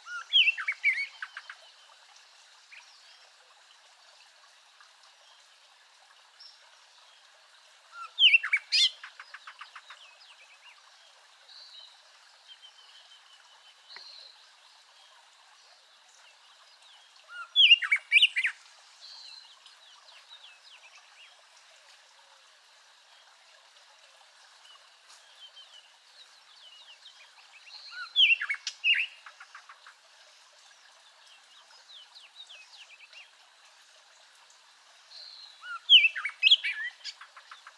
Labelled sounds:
Blue Mockingbird (Melanotis caerulescens)